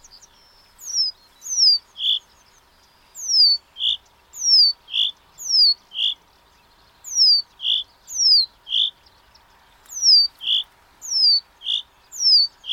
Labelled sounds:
Blyth's Reed Warbler (Acrocephalus dumetorum)
- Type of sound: song